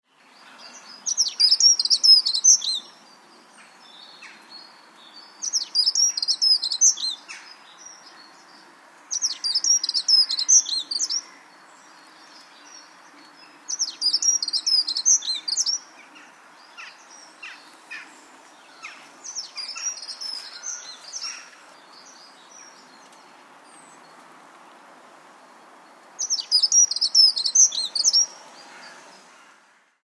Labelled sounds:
Dunnock (Prunella modularis)
- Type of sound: song
- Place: Bloemcamplaan, Wassenaar, ZH, Netherlands
- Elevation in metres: 1
- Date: 2011-02-09 10:40
- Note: [52.116, 4.368]